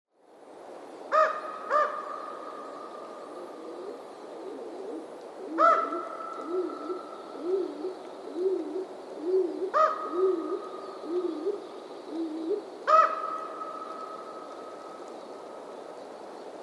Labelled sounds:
Northern Raven (Corvus corax)
- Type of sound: begging call, call
- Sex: female, male
- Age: adult
- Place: Gmina Giby (near Głęboki Bród), sejneński, Podlaskie, Poland
- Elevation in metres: 130
- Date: 2024-03-13 16:00
- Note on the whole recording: Begging call of female for food and answer of male reacting for this call